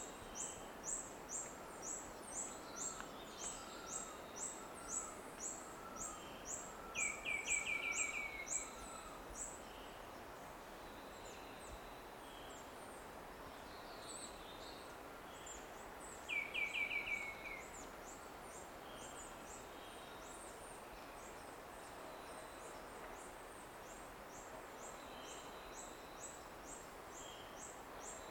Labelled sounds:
White-throated Daggerbill (Schistes albogularis)
- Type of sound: song